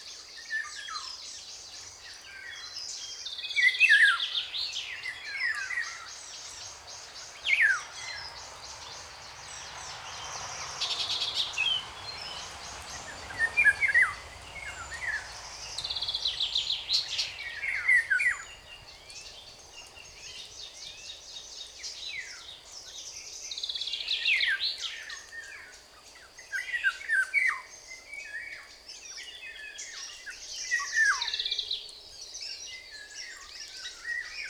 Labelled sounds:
Eurasian Golden Oriole (Oriolus oriolus)